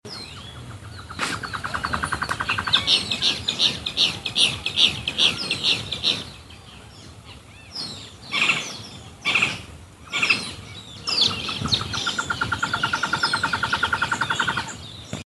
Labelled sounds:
Black-headed Trogon (Trogon melanocephalus)
- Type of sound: song
- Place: Camino a Playas de Rubén Castro; Bahía Jiquilisco- Salinas de Sisiguayo. Usulutan, El Salvador
- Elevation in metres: 10
- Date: 2014-01-12 09:30